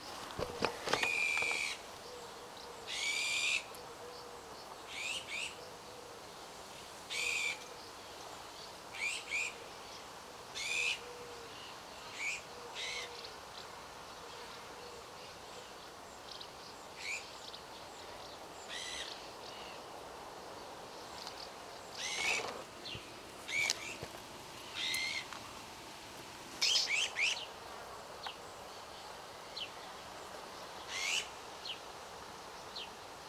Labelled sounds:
Iberian Magpie (Cyanopica cooki)
- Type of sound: call
- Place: Laguna rosa, Alicante, Valencian Community, Spain
- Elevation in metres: 0
- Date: 2022-07-09 12:00